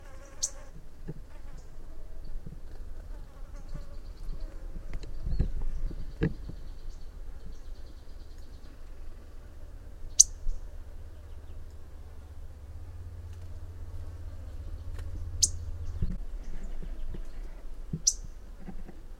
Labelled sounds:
Cabanis's Seedeater (Amaurospiza concolor)
- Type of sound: call
- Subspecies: relicta
- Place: Ayutla, Izúcar de Matamoros, Puebla, Mexico
- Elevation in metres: 1500
- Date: 2016-08-12 14:30